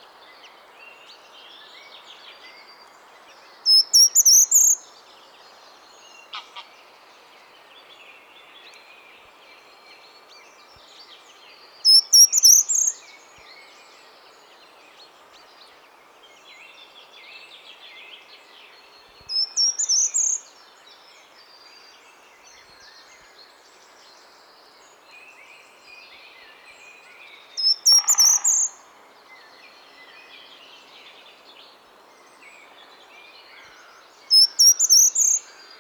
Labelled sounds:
Short-toed Treecreeper (Certhia brachydactyla)
- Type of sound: song